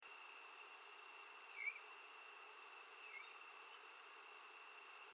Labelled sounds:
Sandwich Tern (Thalasseus sandvicensis)
- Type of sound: flight call, nocturnal flight call
- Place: Cabo Peñas (near Luanco), Asturias, Principado de Asturias, Spain
- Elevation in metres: 30
- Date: 2020-09-04 03:20